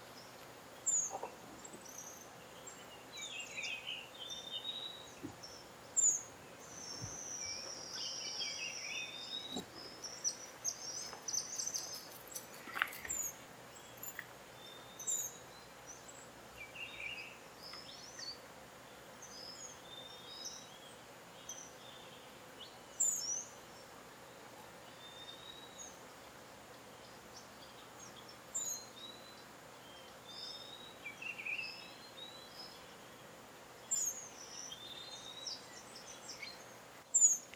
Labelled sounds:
Burnished-buff Tanager (Stilpnia cayana)
- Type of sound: call
- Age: adult
- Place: Taquaral de Goiás, Taquaral de Goiás, Goiás, Brazil
- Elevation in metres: 750
- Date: 2022-09-12 6:15